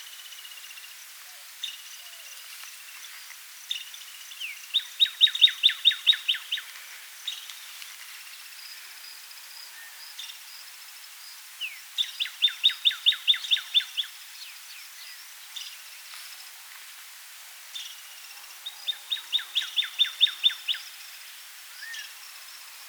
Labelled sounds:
Pyrrhuloxia (Cardinalis sinuatus)
- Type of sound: song